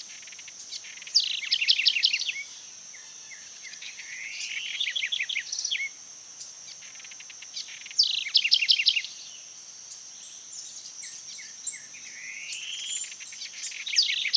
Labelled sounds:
House Wren (Troglodytes aedon)
- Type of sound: song